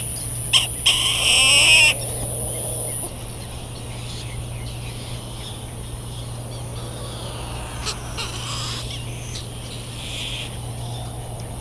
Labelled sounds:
Bonin Petrel (Pterodroma hypoleuca)